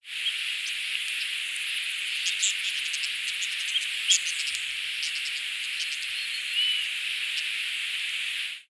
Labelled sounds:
Chestnut-collared Swift (Streptoprocne rutila)
- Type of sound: call
- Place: Tablas Monte, Cochabamba, Bolivia
- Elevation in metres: 2500
- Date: 1994-12-28 09:00
- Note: ID certainty 100%. (Archiv. tape 26 side B track 40 seq. A)